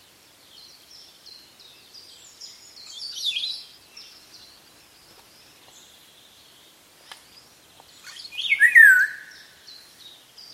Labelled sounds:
Eurasian Golden Oriole (Oriolus oriolus)